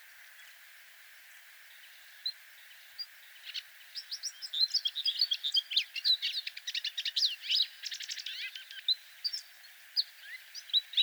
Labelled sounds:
Lawrence's Goldfinch (Spinus lawrencei)